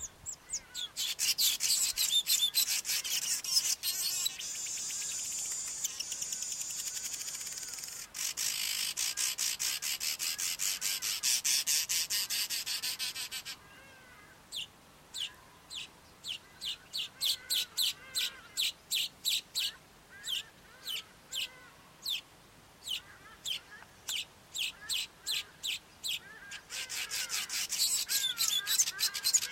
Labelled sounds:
Cape Weaver (Ploceus capensis)
- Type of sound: song